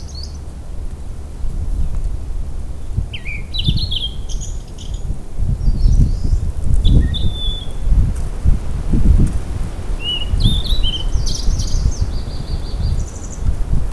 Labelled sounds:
Blue-and-white Flycatcher (Cyanoptila cyanomelana)
- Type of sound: song